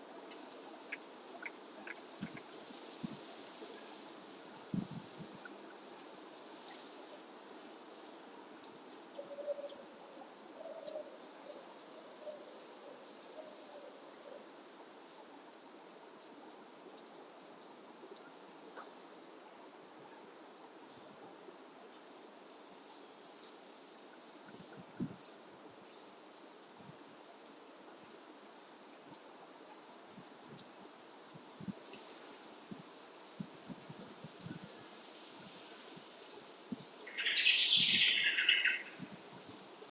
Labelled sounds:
Common Blackbird (Turdus merula)
- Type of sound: call